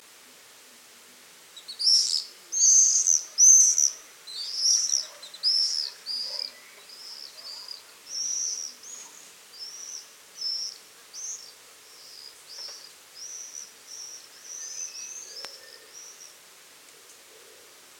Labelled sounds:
Common Swift (Apus apus)
- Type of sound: call, flight call
- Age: adult
- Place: Great Britain (near Great Massingham), Norfolk, England, United Kingdom
- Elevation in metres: 80
- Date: 2020-07-14 21:30